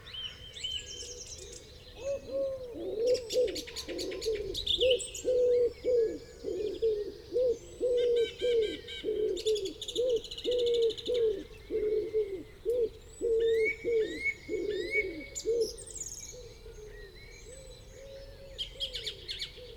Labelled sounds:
Common Wood Pigeon (Columba palumbus)
- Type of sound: call, song
- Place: Ryedale District (near Helperthorpe), North Yorkshire, England, United Kingdom
- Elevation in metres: 80
- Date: 2016-04-08 06:04
- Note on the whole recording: Wood pigeon song ..? not filtered ... open lavaliers clipped to bush ... background noise ... time edited